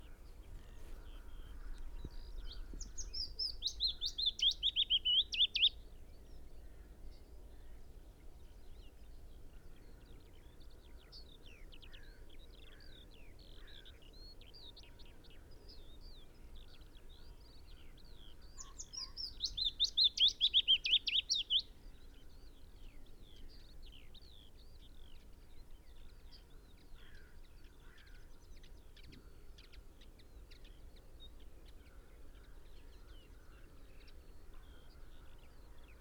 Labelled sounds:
Willow Warbler (Phylloscopus trochilus)
- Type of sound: call, song
- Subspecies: trochilus
- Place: Ryedale District, (near Weaverthorpe), North Yorkshire, England, United Kingdom
- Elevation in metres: 100
- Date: 2020-04-17 07:34